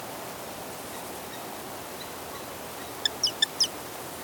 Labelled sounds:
Eurasian Hobby (Falco subbuteo)
- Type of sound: alarm call, call
- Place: Millingerwaard, Kekerdom, Gelderland, Netherlands
- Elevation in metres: 10
- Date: 2019-07-28 11:00
- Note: Alarm call from Eurasian Hobby while attacking an passing Peregrine Falcon